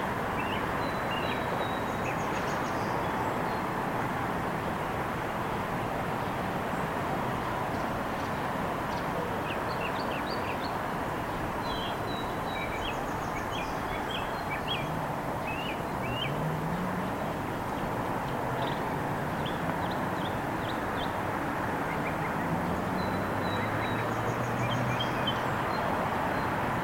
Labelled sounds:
Northern Mockingbird (Mimus polyglottos)
- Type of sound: song